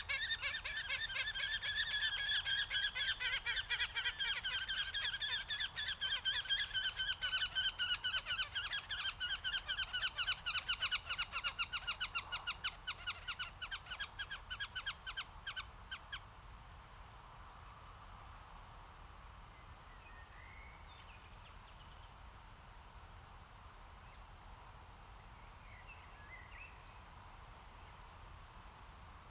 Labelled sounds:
Horned Grebe (Podiceps auritus)